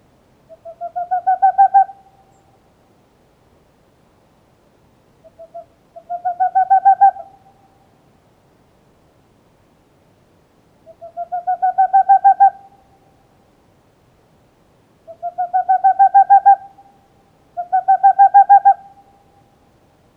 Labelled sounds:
Boreal Owl (Aegolius funereus)
- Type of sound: song